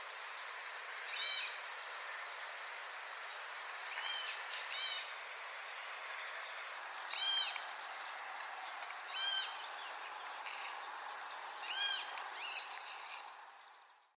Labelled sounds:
Water Rail (Rallus aquaticus)
- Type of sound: begging call